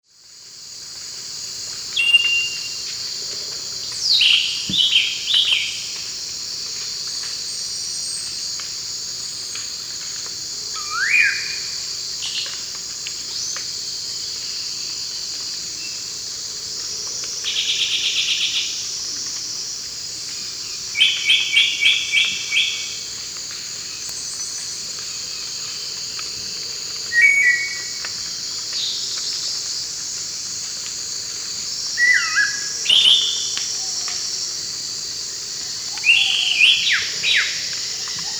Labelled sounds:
Lawrence's Thrush (Turdus lawrencii)
- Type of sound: song
- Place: Sucumbíos: 'Sacha Lodge', n bank Río Napo, Ecuador
- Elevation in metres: 230
- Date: 1995-03-10 09:00